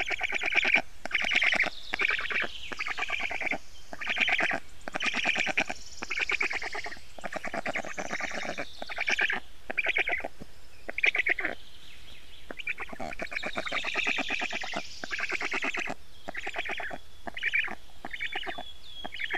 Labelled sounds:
Black Stork (Ciconia nigra)